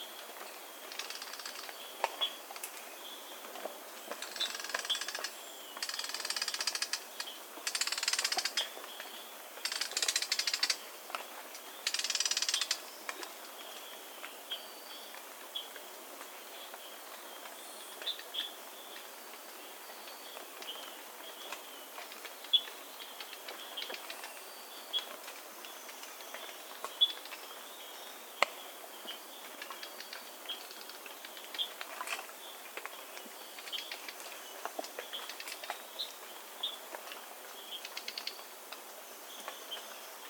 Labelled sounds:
Spotted Barbtail (Premnoplex brunnescens)
- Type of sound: song